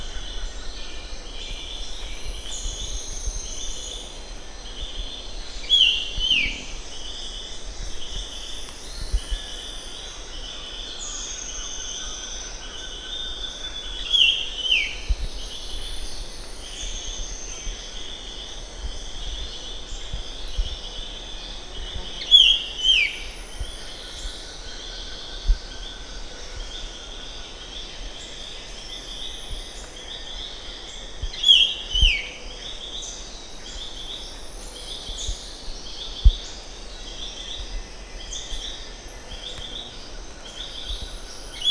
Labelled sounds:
Ringed Antpipit (Corythopis torquatus)
- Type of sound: song
- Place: Amazonia Lodge, Alto Madre de Dios, Peru
- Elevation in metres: 480
- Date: 2012-10-23 05:35